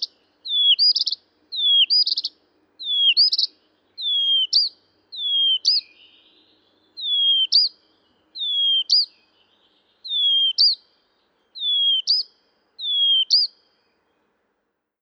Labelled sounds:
Blyth's Reed Warbler (Acrocephalus dumetorum)
- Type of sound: song